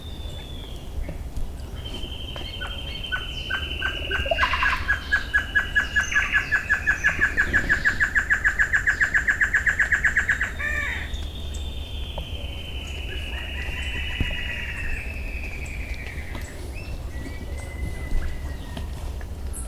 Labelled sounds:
Great Antshrike (Taraba major)
- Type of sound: song
- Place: Rio San Isidro, Santa Cruz, BO, Bolivia
- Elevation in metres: 250
- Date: 2006-07-30 07:30
- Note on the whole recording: track T889. Habitat: Guadua. Perch height: 1m. Distance to observer: 8m. Id-ed by: Voice. Sex of main vocalizer: M. Number vocalizing: 1